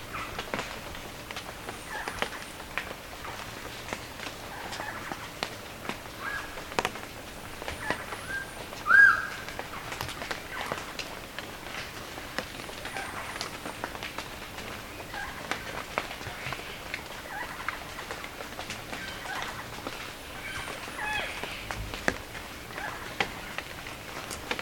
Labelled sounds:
Crested Quetzal (Pharomachrus antisianus)